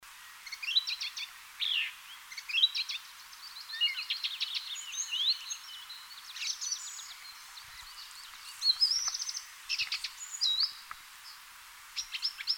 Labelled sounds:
Song Thrush (Turdus philomelos)
- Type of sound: song
- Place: Meadow Nannhofen, Oberbayern, Bayern, Germany
- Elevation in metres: 550
- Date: 2017-04-29 18:00